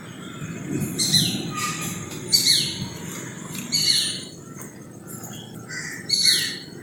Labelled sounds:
Shikra (Accipiter badius)
- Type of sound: call
- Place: IIT Madras, Chennai, Tamil Nadu, India
- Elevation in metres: 10
- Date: 2019-04-07 05:49